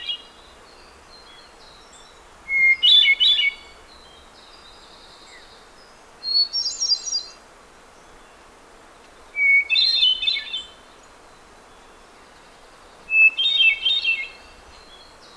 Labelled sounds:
Hermit Thrush (Catharus guttatus)
- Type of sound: song